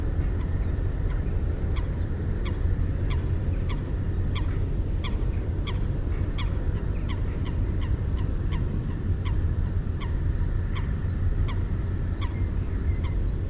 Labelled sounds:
Eurasian Coot (Fulica atra)
- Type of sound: call
- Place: 's-Gravenzande, Westland, Zuid-Holland, Netherlands
- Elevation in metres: 0
- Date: 2021-06-14 05:08